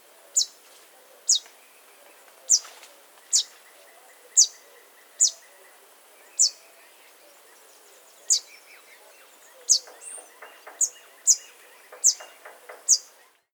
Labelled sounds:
Chestnut-capped Warbler (Basileuterus delattrii)
- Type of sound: call
- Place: Mana Dulce, Cundinamarca, Colombia
- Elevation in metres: 380
- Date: 2020-05-24 17:00